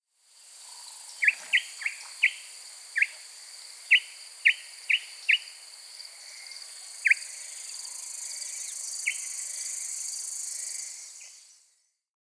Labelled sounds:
Common Cicadabird (Edolisoma tenuirostre)
- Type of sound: flight call
- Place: Julatten, Mareeba Shire, Queensland, Australia
- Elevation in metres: 460
- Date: 2020-01-15 18:00